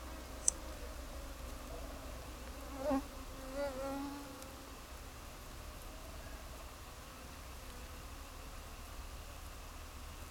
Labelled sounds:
Swinhoe's Rail (Coturnicops exquisitus)
- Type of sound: song